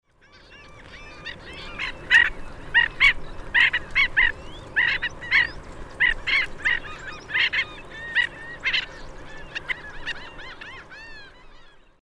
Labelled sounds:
Black-necked Stilt (Himantopus mexicanus)
- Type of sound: flight call
- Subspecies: mexicanus
- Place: Manabí: Pedernales, Ecuador
- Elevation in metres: 30